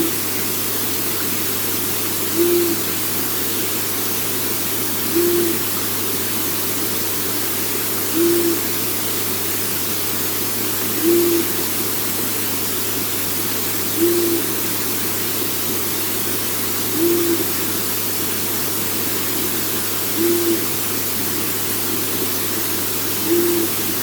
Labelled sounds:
Long-eared Owl (Asio otus)
- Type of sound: song